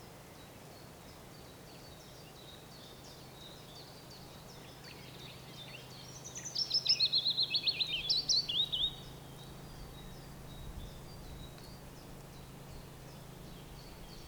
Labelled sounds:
Willow Warbler (Phylloscopus trochilus)
- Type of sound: song